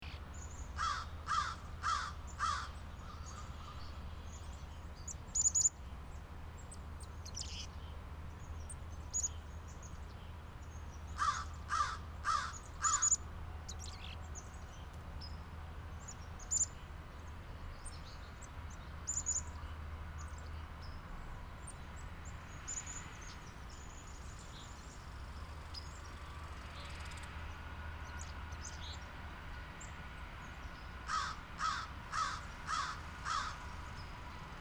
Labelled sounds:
American Crow (Corvus brachyrhynchos)
- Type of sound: call
- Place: Point Pleasant Park, Halifax, Nova Scotia, Canada
- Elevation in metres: 20
- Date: 2007-07-21 9:00
- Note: foreground song unknown